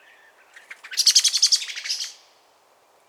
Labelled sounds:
Common Blackbird (Turdus merula)
- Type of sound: alarm call, call
- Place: Włodawa (near Wlodawa), włodawski, lubelskie, Poland
- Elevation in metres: 170
- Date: 2019-03-20 09:00